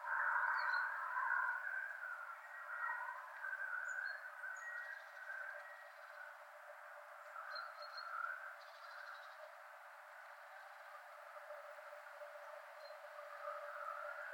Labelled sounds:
Carrion Crow (Corvus corone)
- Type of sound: call